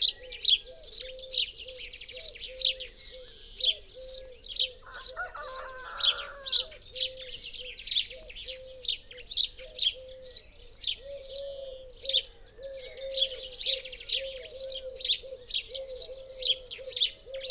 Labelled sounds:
House Sparrow (Passer domesticus)
- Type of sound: call